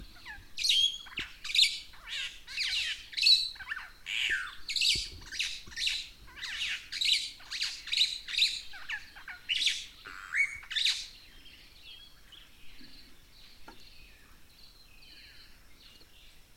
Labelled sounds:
Rüppell's Starling (Lamprotornis purpuroptera)
- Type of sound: dawn song
- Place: Nyabushozi (near Village), Kiruhura, Western Region, Uganda
- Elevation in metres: 1300
- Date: 2005-11-18 05:30